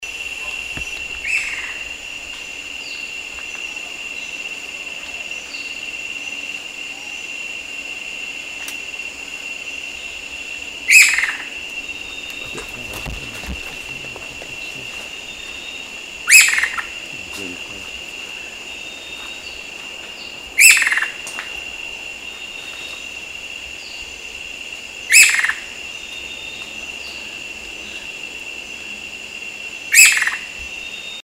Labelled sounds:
Rufous Piha (Lipaugus unirufus)
- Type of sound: call
- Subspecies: unirufus
- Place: Carara National Park, Puntarenas Province, Costa Rica
- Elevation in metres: 20
- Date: 2014-01-19 09:30
- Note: I used this recording to play it in to confirm the species